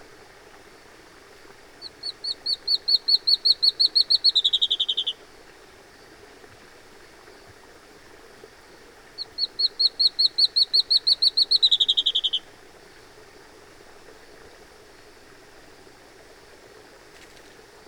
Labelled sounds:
Rufous-faced Antbird (Myrmelastes rufifacies)
- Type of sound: song
- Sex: male
- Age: adult
- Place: Parauapebas, Pará, Brazil
- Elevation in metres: 320
- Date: 2022-06-25 11:53